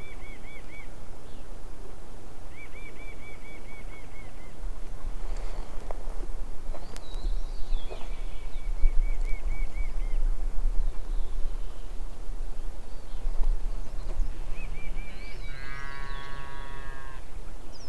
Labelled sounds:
Northern Mountain Cacique (Cacicus leucoramphus)